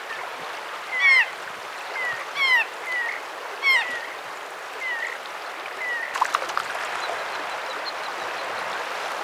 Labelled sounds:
Horned Grebe (Podiceps auritus)
- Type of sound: alarm call, call, kiaw call
- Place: Northeastern Region, Iceland
- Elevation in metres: 280
- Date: 2018-07-28 21:00